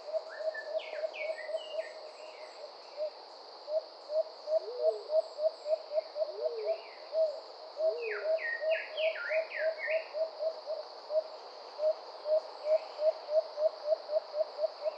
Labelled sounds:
White-eared Brown Dove (Phapitreron leucotis)
- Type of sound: song